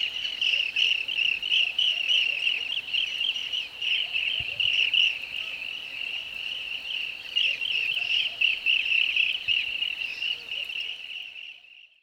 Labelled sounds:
Rainbow Bee-eater (Merops ornatus)